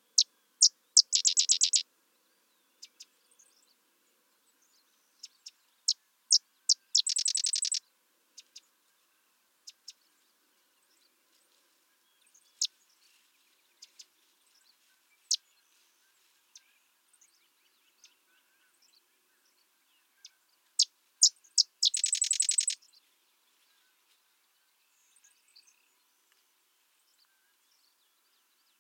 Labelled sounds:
Sedge Wren (Cistothorus stellaris)